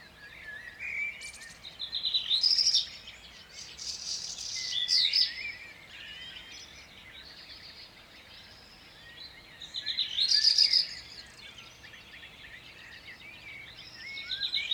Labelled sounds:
Black Redstart (Phoenicurus ochruros)